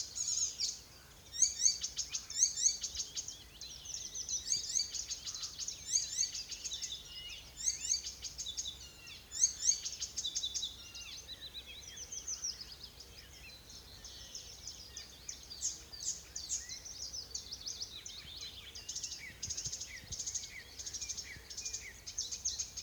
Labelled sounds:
Icterine Warbler (Hippolais icterina)
- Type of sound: song